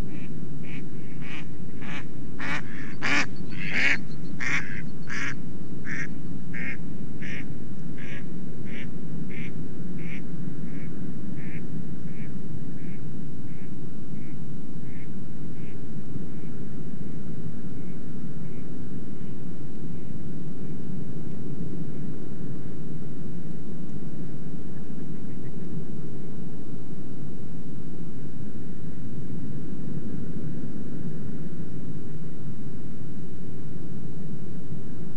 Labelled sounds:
Mallard (Anas platyrhynchos)
- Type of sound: nocturnal flight call